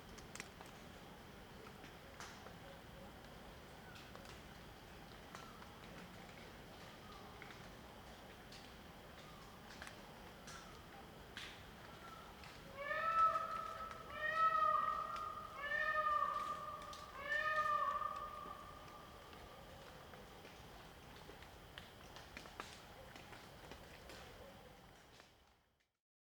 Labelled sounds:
Indian Peafowl (Pavo cristatus)
- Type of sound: song